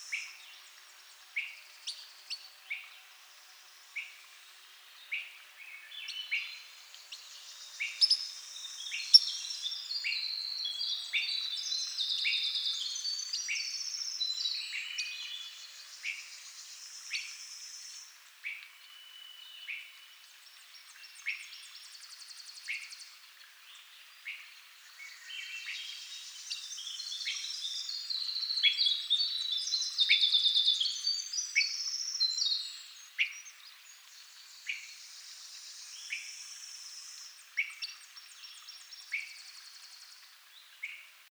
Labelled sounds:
Winter Wren (Troglodytes hiemalis)
- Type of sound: song